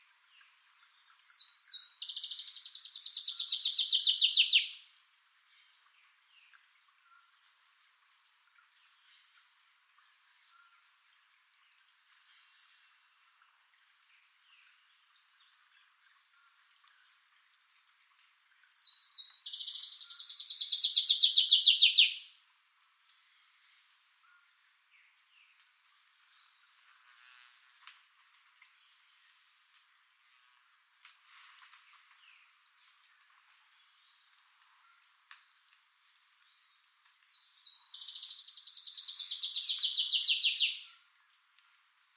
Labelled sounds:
Buff-rumped Warbler (Myiothlypis fulvicauda)
- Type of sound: song
- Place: Mana Dulce, Tolima, Colombia
- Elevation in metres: 380
- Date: 2017-01-21 09:30